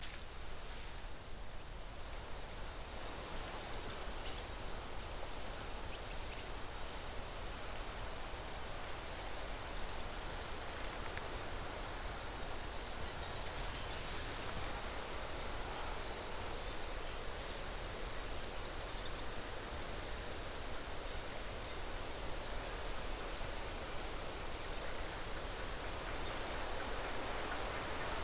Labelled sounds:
Striolated Tit-Spinetail (Leptasthenura striolata)
- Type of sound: song
- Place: Aparados da Serra, Rio Grande do Sul, Brazil
- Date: 2005-08-06 07:30
- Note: ID certainty 100%. (Archiv. tape 381 side A track 24 seq. C)